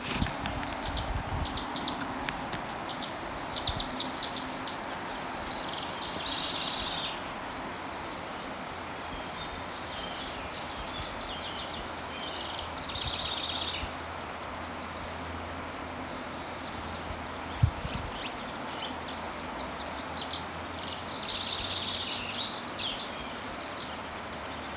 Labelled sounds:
Violet-green Swallow (Tachycineta thalassina)
- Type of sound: flight call, song
- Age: adult
- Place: Old St Vrain Rd, Boulder Cty, CO, United States
- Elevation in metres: 1700
- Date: 2020-05-17 10:12
- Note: Natural vocalization from two adult birds near a cliff